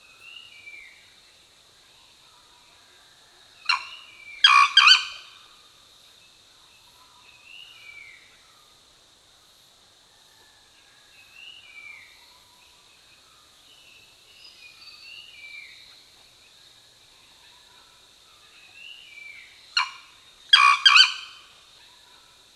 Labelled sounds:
Sri Lanka Junglefowl (Gallus lafayettii)
- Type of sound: song